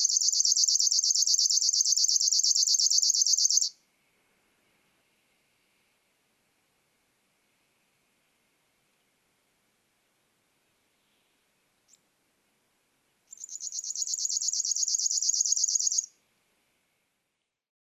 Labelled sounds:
River Warbler (Locustella fluviatilis)
- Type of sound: song